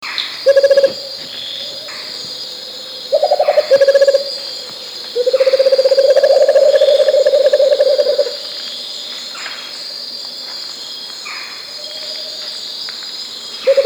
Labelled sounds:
Rufous-capped Motmot (Baryphthengus ruficapillus)
- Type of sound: song
- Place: Ubatuba, SP. Folha Seca., Brazil
- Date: 2009-07-21 18:00